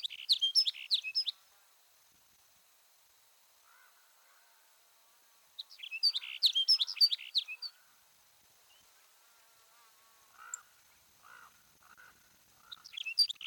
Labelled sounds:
Bell's Sparrow (Artemisiospiza belli)
- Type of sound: song